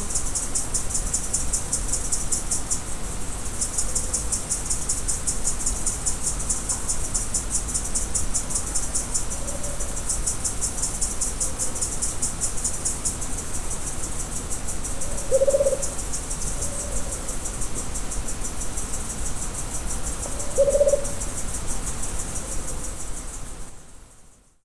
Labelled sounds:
Rufous-capped Motmot (Baryphthengus ruficapillus)